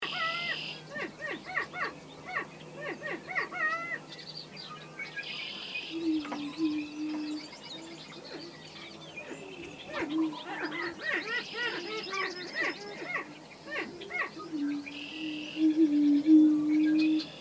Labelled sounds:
Greater Prairie Chicken (Tympanuchus cupido)
- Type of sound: song
- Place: Riverton Township (near Glyndon), Clay County, Minnesota, United States
- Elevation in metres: 300
- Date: 2021-05-16 08:00